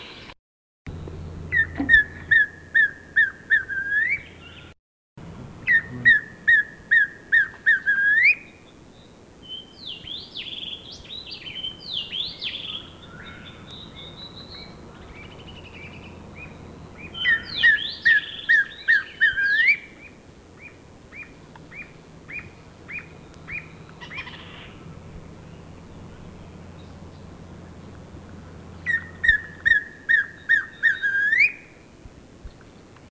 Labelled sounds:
Watkins's Antpitta (Grallaria watkinsi)
- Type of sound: song